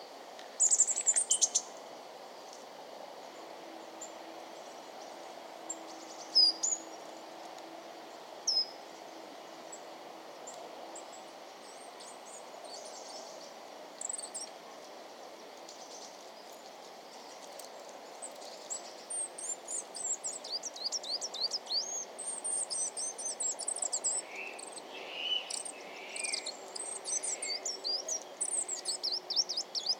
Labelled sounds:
Coal Tit (Periparus ater)